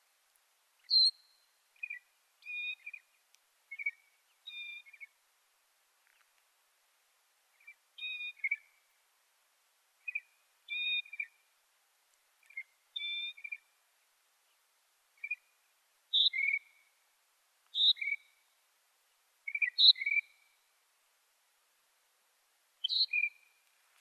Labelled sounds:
Loggerhead Shrike (Lanius ludovicianus)
- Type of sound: song